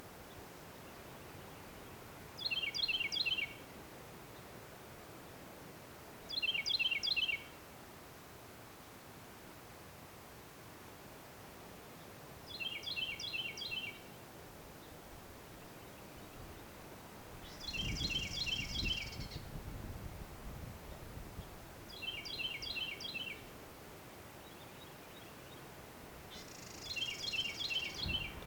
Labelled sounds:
Carolina Wren (Thryothorus ludovicianus)
- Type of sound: call, song
- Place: 17th Street Avalon, Cape May County, New Jersey, United States
- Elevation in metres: 0
- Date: 2017-01-19 11:20